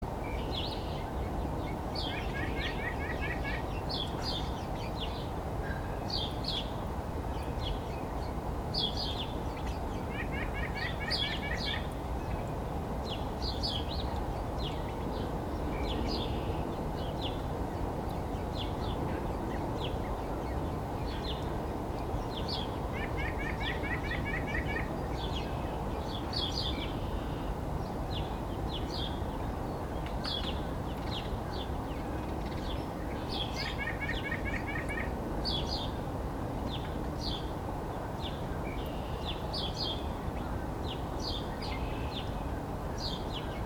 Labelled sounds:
White-breasted Nuthatch (Sitta carolinensis)
- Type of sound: call, song
- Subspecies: carolinensis
- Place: Oyster Bay (near Lattingtown), Nassau, New York, United States
- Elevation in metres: 10
- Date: 2015-03-12 07:30